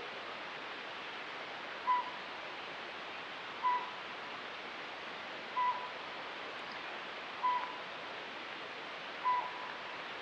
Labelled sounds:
Northern Pygmy Owl (Glaucidium californicum)
- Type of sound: song